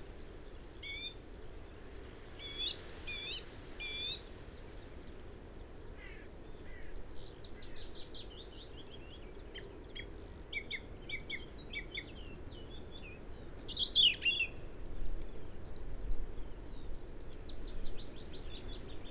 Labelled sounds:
Song Thrush (Turdus philomelos)
- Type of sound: song